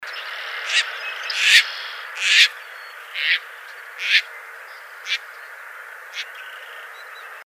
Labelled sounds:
Caspian Tern (Hydroprogne caspia)
- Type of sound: call
- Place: Orland Grassland, Cook County, Illinois, United States
- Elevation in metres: 220
- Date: 2016-04-17 06:59